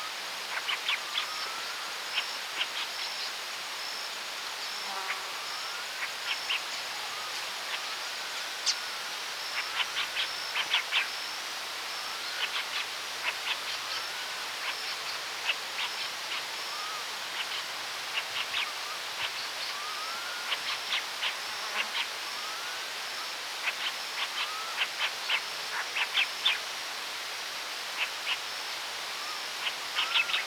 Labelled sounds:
Smooth-billed Ani (Crotophaga ani)